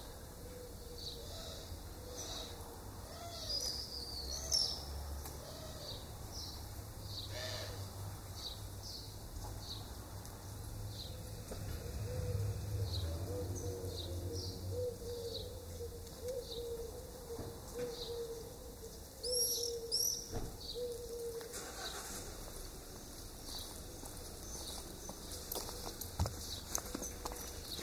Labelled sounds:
Common Swift (Apus apus)
- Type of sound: flight call